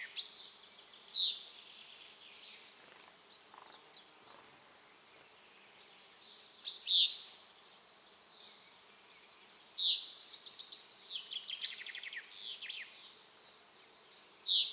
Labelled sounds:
Common Chaffinch (Fringilla coelebs)
- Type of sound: call